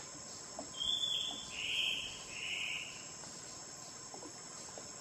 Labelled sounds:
Black-spotted Bare-eye (Phlegopsis nigromaculata)
- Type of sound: song
- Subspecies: nigromaculata
- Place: Cañon del Rio peneya, Miraflores, Maynas Province, Loreto, Peru
- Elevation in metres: 170
- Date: 2017-03-29 08:30